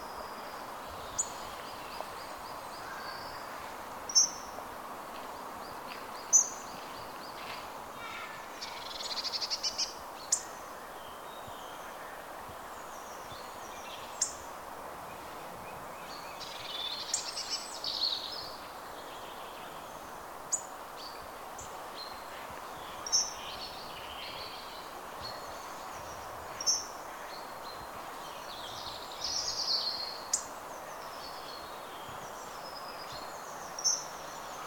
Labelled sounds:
Hawfinch (Coccothraustes coccothraustes)
- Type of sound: call